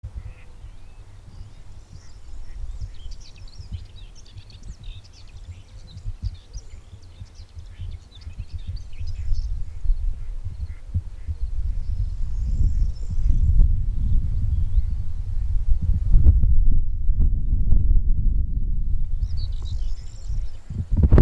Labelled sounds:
Common Whitethroat (Curruca communis)
- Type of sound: song
- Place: complejo endorréico de las cabezas de san juan, sevilla, andalucía, Spain
- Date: 2014-04-12